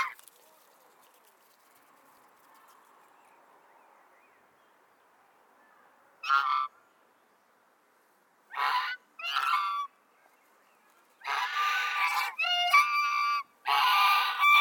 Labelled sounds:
Swan Goose (Anser cygnoides)
- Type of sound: alarm call